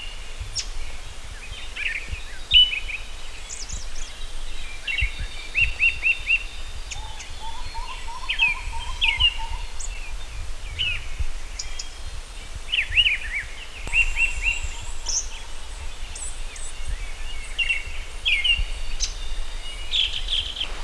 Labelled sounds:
Rufous-collared Thrush (Turdus rufitorques)
- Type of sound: song